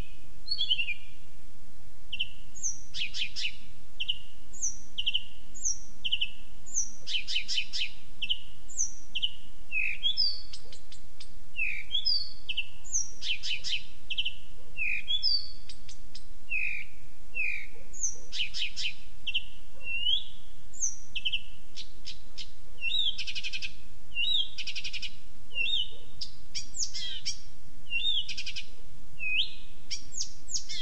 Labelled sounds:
Blyth's Reed Warbler (Acrocephalus dumetorum)
- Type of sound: song